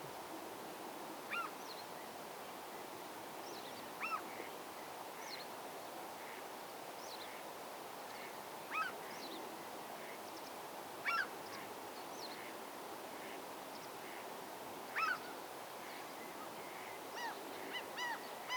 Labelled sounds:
Common Gull (Larus canus)
- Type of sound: call